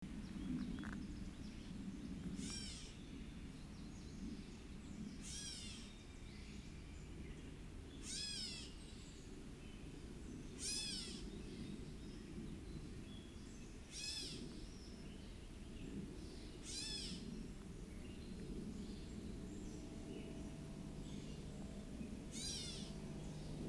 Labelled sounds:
Grey Catbird (Dumetella carolinensis)
- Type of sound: call
- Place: Oyster Bay, Nassau, New York, United States
- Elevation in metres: 10
- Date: 2013-06-30 18:30